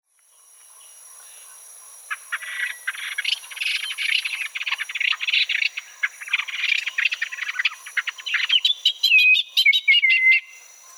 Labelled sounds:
Mountain Illadopsis (Illadopsis pyrrhoptera)
- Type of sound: call, song
- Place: Mubwindi trail, Ruhija, Bwindi Impenetrable Forest, Uganda
- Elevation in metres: 2200
- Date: 2015-02-27 08:51
- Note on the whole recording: One individual featured in XC237469. Habitat: primary montane forest